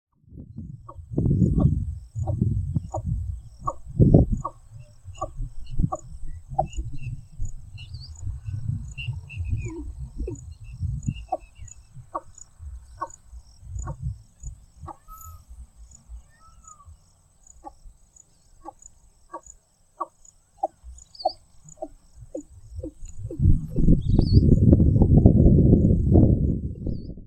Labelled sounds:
Watercock (Gallicrex cinerea)
- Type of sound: song
- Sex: male
- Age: adult
- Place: Chamaradi, Bhavnagar, Gujarat, India
- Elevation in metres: 40
- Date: 2021-06-27 16:30